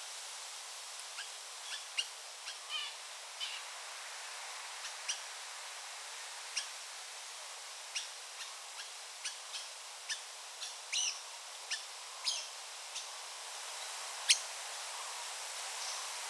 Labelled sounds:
Sultan Tit (Melanochlora sultanea)
- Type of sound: call